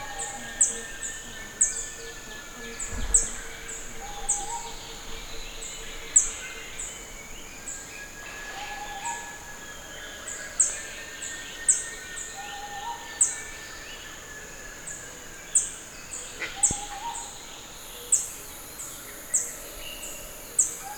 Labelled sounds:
African Pygmy Kingfisher (Ispidina picta)
- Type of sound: call
- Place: Budongo forest, Royal Mile, Bujenje (near Masindi), Masindi, Western Region, Uganda
- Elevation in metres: 1100
- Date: 2018-07-25 00:00